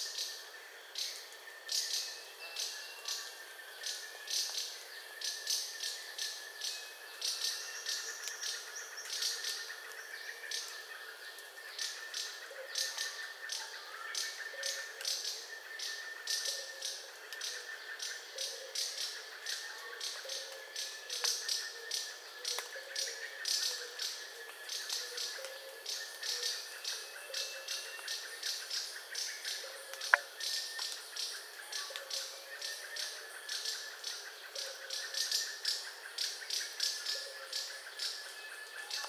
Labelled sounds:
White-tailed Ant Thrush (Neocossyphus poensis)
- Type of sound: call